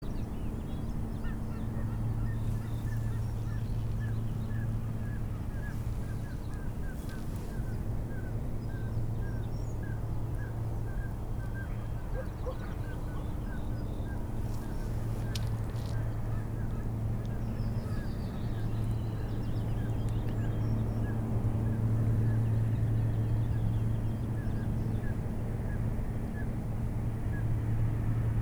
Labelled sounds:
Common Scoter (Melanitta nigra)
- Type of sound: call
- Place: Noyabrsk, Gorod Noyabr'sk, Yamalo-Nenetskiy, Russian Federation
- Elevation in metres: 90
- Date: 2018-06-04 07:00